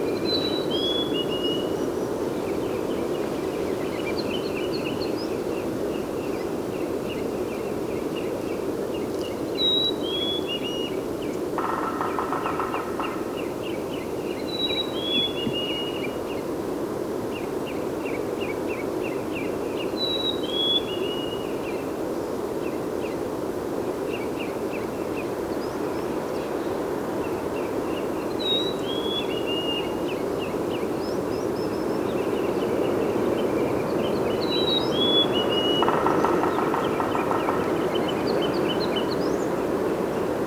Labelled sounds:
Mountain Chickadee (Poecile gambeli)
- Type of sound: song